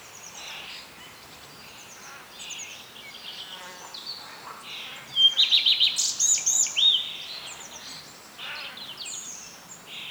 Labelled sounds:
Common Redstart (Phoenicurus phoenicurus)
- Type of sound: song